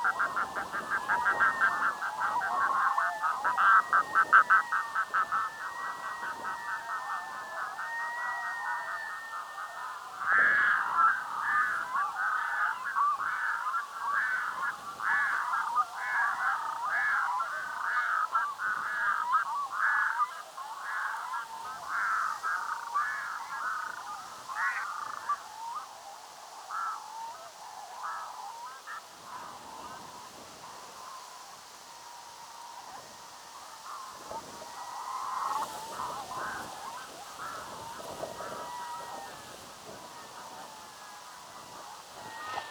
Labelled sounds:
Red-throated Loon (Gavia stellata)